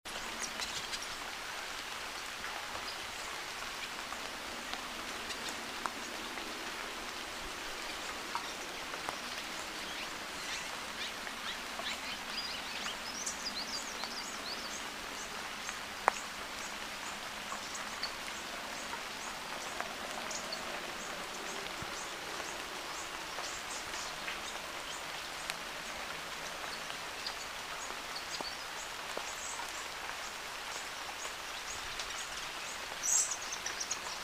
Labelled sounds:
Large Scrubwren (Sericornis nouhuysi)
- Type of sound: call
- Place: Kumul Lodge, Enga province, Papua New Guinea
- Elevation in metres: 2600
- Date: 2009-07-08 13:00
- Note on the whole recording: a variety of scratchy and begging like calls 0- several birds foraging with other species